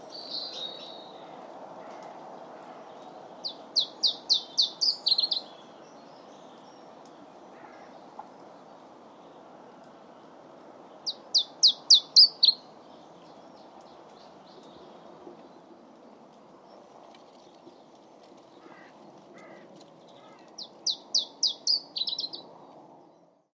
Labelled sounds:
Iberian Chiffchaff (Phylloscopus ibericus)
- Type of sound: song